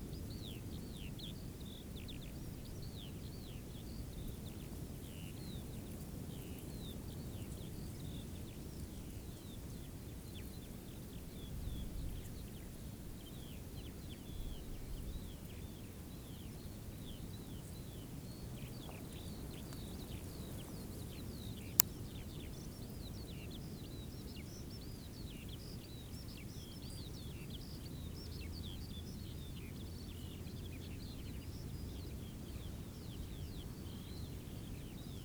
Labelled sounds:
Eurasian Skylark (Alauda arvensis)
- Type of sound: song